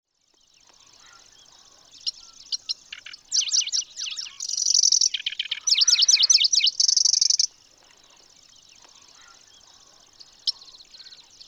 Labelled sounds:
Pallas's Grasshopper Warbler (Helopsaltes certhiola)
- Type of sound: song
- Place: Protoka Srednyaya Field Station, Buryatia, Russian Federation
- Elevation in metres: 460
- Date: 2017-06-18 05:30
- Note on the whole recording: Songs from a bird moving low in a mixture of reeds and willows near the edge of the river channel